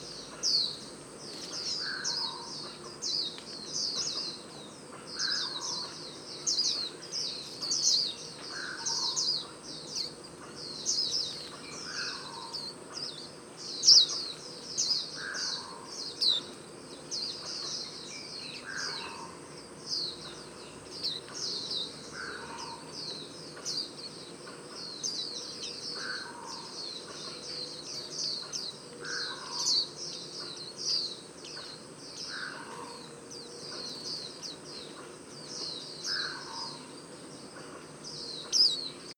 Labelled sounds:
Swinhoe's White-eye (Zosterops simplex)
- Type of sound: call